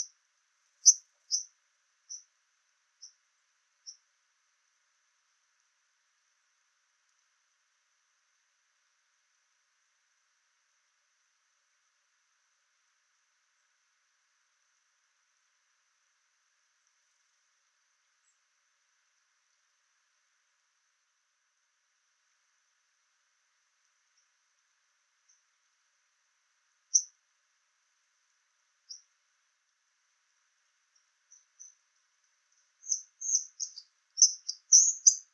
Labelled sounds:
White-throated Dipper (Cinclus cinclus)